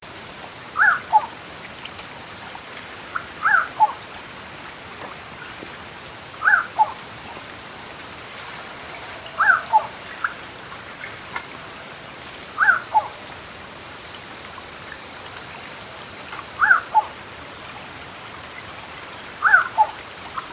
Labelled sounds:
Sungrebe (Heliornis fulica)
- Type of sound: song
- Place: Setor Samambaia, mata seca, perto da UFG-Agronomia, Goiânia-Goiás, Brazil
- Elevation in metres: 750
- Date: 2019-04-09 5:47